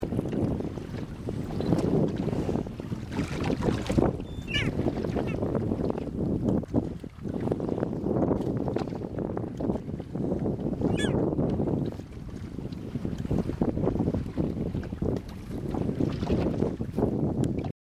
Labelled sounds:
Pomarine Jaeger (Stercorarius pomarinus)
- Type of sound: call
- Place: Cerca 20 km sur de Punta Los Cóbanos en altamar (open ocean), Depto. de Sonsonate, El Salvador
- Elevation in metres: 0
- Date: 2014-12-14 10:00
- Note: Individual was calling softly as it sat next to our boat, waiting for hand outs. Photo will be uploaded to Flickr and eBird accounts